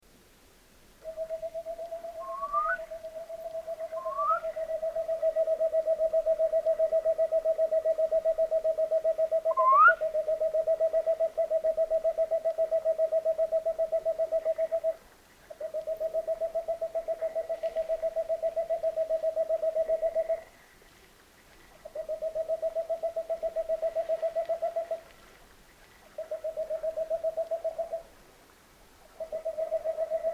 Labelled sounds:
Boreal Owl (Aegolius funereus)
- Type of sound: call, song
- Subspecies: richardsoni
- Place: Salmo Divide Trail, Colville National Forest, Pend Oreille Co., Washington, United States
- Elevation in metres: 1800
- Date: 2012-09-22 11:05
- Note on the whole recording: response to playback; 'extended' song from the same bird as in XC110184, and high-pitched whistled calls from the same bird as XC110185 in the background